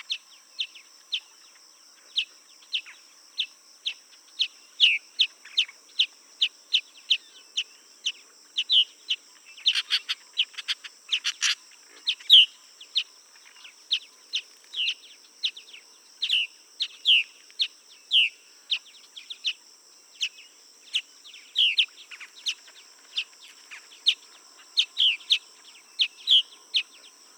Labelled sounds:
Purple Martin (Progne subis)
- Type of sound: call